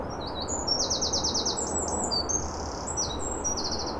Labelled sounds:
Eurasian Wren (Troglodytes troglodytes)
- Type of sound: song
- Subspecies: troglodytes
- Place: Great Britain (near Cardiff), Cardiff, Wales, United Kingdom
- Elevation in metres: 10
- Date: 2017-06-29 10:00